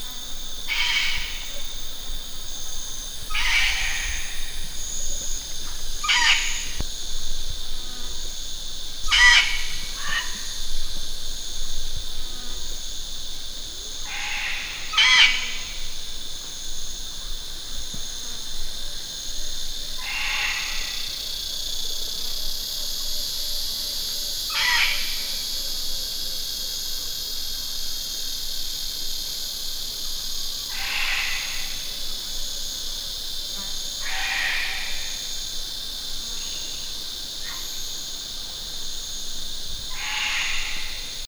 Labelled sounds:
Sulphur-crested Cockatoo (Cacatua galerita)
- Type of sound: call